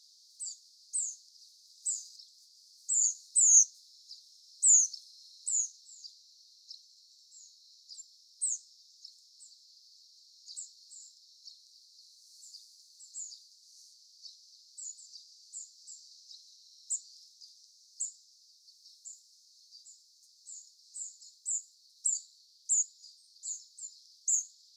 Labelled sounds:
Olive-backed Pipit (Anthus hodgsoni)
- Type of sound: call, flight call
- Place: Attard, Malta
- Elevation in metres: 100
- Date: 2020-03-11 17:00
- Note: Contact calls and flight calls of group of 5 birds with some on trees and some on the ground and fluttering around